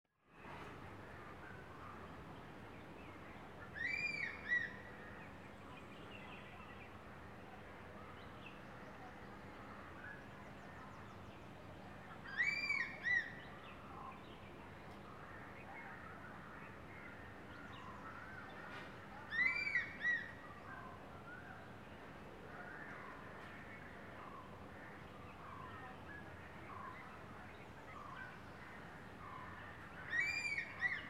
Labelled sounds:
Crested Serpent Eagle (Spilornis cheela)
- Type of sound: call
- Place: Bardez (near Penha de França), North Goa, Goa, India
- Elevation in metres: 40
- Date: 2019-04-08 14:00
- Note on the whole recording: Bird seen on a high perch calling continuously for more than 10 minutes. Audio extracted from video